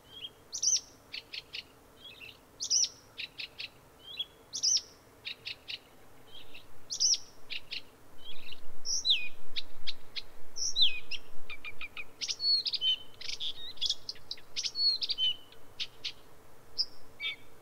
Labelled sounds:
Blyth's Reed Warbler (Acrocephalus dumetorum)